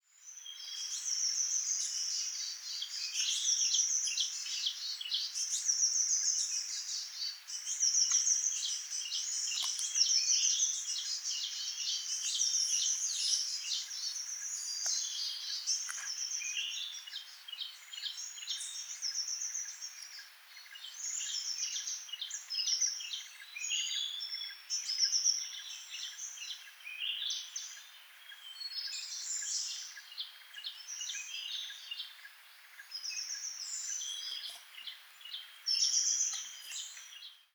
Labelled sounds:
White-bellied Erpornis (Erpornis zantholeuca)
- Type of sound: call
- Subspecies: tyrannulus
- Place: Nam Kat Yorla Pa (waterfall road), Oudomxay, Laos
- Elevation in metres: 800
- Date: 2021-03-07 08:00